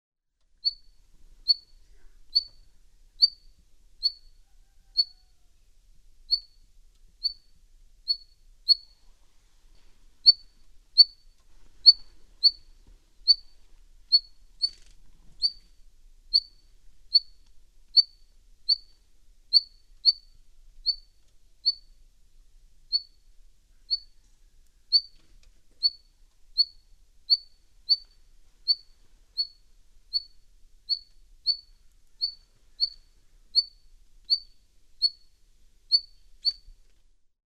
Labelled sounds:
Black Redstart (Phoenicurus ochruros)
- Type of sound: call
- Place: Habib, Ad Dakhiliyah ‍Governorate, Oman
- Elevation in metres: 1900
- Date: 2023-01-19 6:30